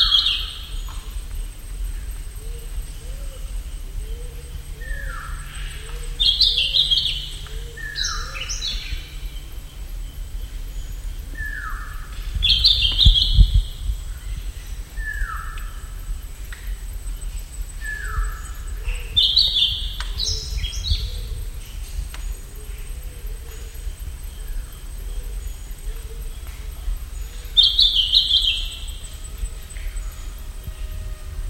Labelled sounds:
Lemon-bellied Flyrobin (Microeca flavigaster)
- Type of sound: song